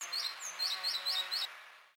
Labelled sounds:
Red-breasted Flycatcher (Ficedula parva)
- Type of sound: song
- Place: Säräisniemi, Vaala, Kainuu, Finland
- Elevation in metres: 130
- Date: 2014-06-02 07:30
- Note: MP3-rip from video (Canon SX40 HS)